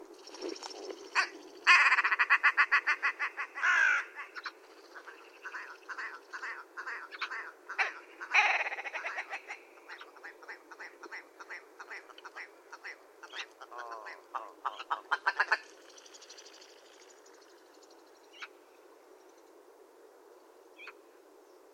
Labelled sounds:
Willow Ptarmigan (Lagopus lagopus)
- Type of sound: call
- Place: TISNES, TROMSOE, Norway
- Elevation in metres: 6
- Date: 2014-03-02 07:00
- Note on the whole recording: 5-6 birds fighting and displaying on frozen snow surface, -2C and clear skies. Reindeer and Elk walking and browsing in between the birds, hoofs crunchin snow could be heard on the recordings this morning